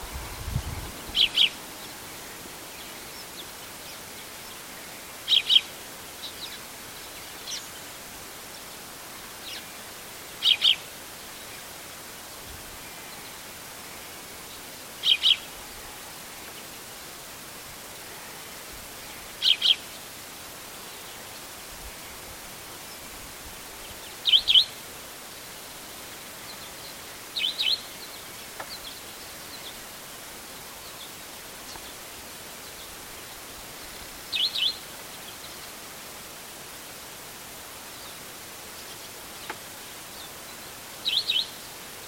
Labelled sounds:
Yellow-throated Bush Sparrow (Gymnoris superciliaris)
- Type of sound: call
- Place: Graaff-Reinet, Western District, Eastern Cape, South Africa
- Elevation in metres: 950
- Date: 2017-10-15 08:00